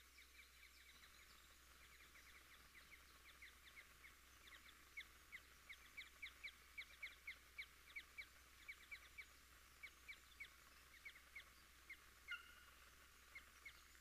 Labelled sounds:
Red Crossbill (Loxia curvirostra)
- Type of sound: call